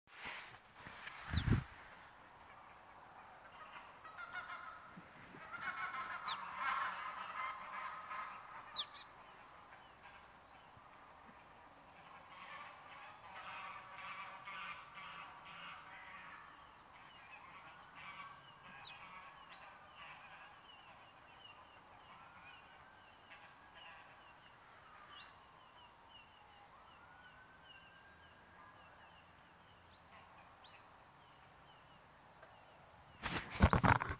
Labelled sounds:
Marsh Tit (Poecile palustris)
- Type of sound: call
- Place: Selbrigg, Norfolk, England, United Kingdom
- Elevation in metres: 60
- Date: 2017-01-02 08:30